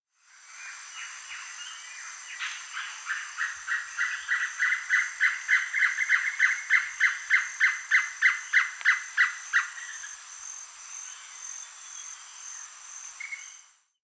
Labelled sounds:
Bamboo Foliage-gleaner (Anabazenops dorsalis)
- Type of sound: song
- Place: Amazon Manu Lodge, Madre de Dios, Peru
- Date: 2009-07-23 09:00
- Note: ID certainty 100%. (Archiv. tape 543 side A track 143 seq. A)